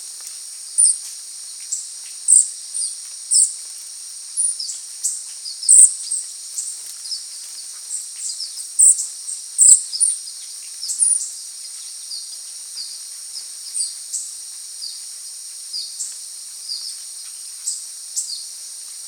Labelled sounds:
Orange-bellied Flowerpecker (Dicaeum trigonostigma)